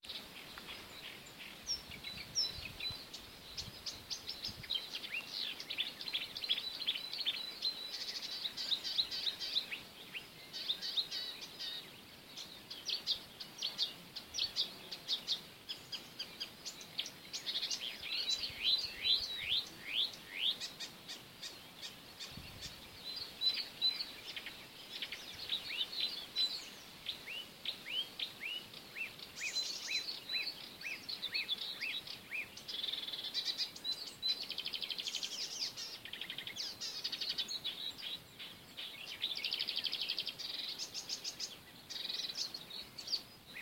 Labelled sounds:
Marsh Warbler (Acrocephalus palustris)
- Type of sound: song
- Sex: male
- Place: Vedelen, Ulvshale, Vordingborg Municipality, Region Zealand, Denmark
- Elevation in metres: 1
- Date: 2013-06-10 09:15
- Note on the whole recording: The Marsh Warbler was recorded with a mobile phone (Samsung Galaxy S3) at a distance of aprox. 5 - 10 meters. It was singing from a willow bush along a dirt track. The bird was seen and at one point together wither another bird (femalse?). Two other males were singing in the area near by. File format converted from 3ga to mp3. No other modifications made